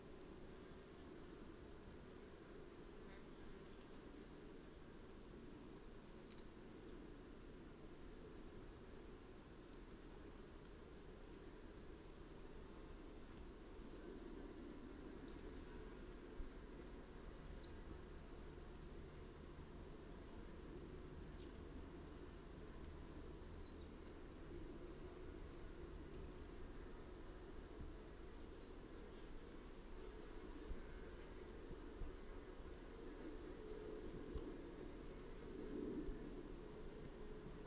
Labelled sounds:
Spotted Flycatcher (Muscicapa striata)
- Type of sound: call
- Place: Bäcksjön, Umeå, Västerbottens län, Sweden
- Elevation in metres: 70
- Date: 2018-07-19 07:00